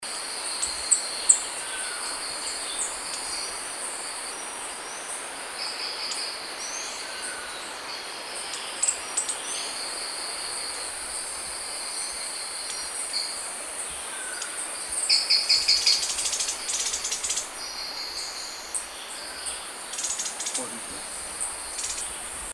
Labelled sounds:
Spectacled Tetraka (Xanthomixis zosterops)
- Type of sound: call
- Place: Chez Arol, Masoala NP, Madagascar
- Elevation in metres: 200
- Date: 2013-12-07 10:30